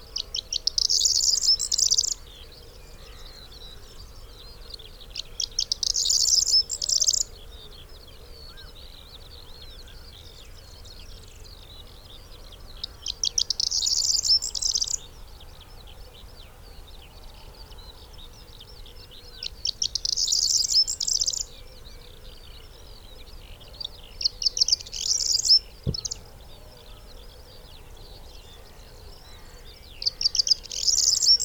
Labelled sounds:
Corn Bunting (Emberiza calandra)
- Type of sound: song